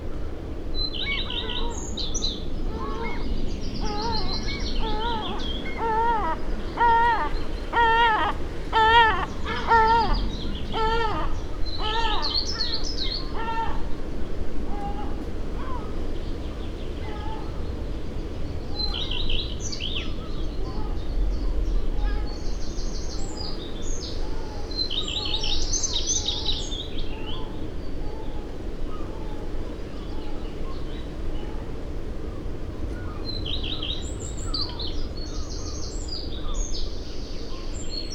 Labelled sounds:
Common Redstart (Phoenicurus phoenicurus)
- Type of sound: song